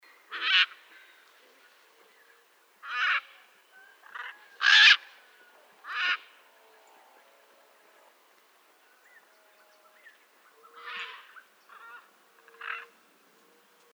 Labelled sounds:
Military Macaw (Ara militaris)
- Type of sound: call
- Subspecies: mexicanus
- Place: Rancho Santa Barbara, Sonora, Mexico
- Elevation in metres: 1300
- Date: 2016-03-23 07:09
- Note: calls in flight; formerly A. m. sheffleri (van Rossem from very close to this locale)